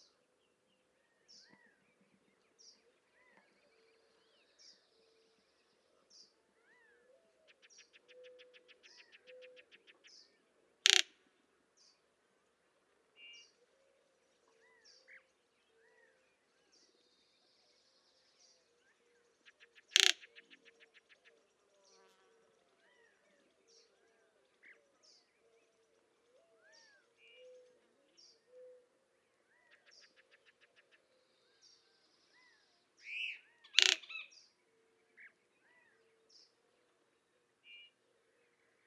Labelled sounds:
Greater Roadrunner (Geococcyx californianus)
- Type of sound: bill rattle